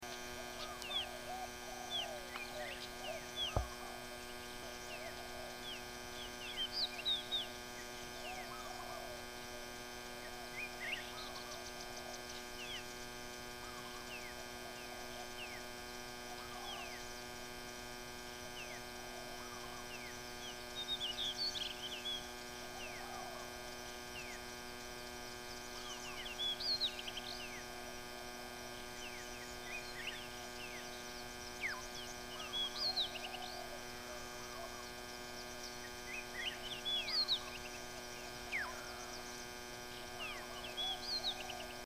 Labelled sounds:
Pied Bush Chat (Saxicola caprata)
- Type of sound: call, song, calls & song male
- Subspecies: burmanicus
- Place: Cambodia Sorng Rokavorn Community Forest, Oddar Meanchey Province, Cambodia
- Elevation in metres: 60
- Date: 2010-11-27 06:15